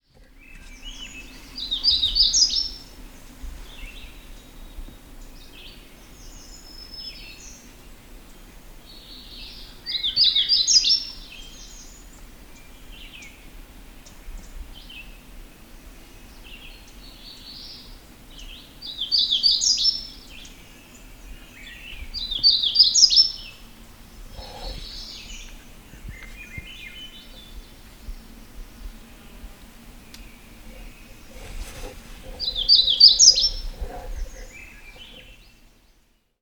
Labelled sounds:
Magnolia Warbler (Setophaga magnolia)
- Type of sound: song
- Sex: male
- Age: adult
- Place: Rangeley Lake SP, Franklin Cty, Maine, United States
- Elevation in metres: 550
- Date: 2017-06-09 20:28